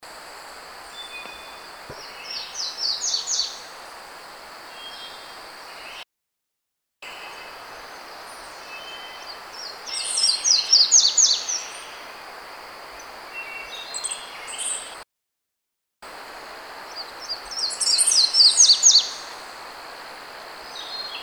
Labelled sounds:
Slate-throated Whitestart (Myioborus miniatus)
- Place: Cusuco National Park, Honduras
- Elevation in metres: 1800
- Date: 2021-05-30 07:30
- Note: Grabao con Olympus LSP4, Sennheiser Me66 y auray WSS-2012. normalizado en adobe audition a -3db